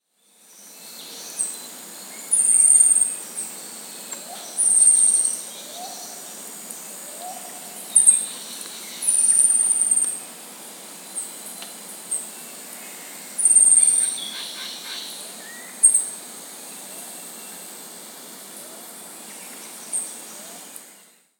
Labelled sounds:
Blue-faced Parrotfinch (Erythrura trichroa)
- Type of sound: call, song
- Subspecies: sigillifer
- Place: Mount Lewis National Park, Queensland, Australia
- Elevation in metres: 1100
- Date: 2017-01-19 06:30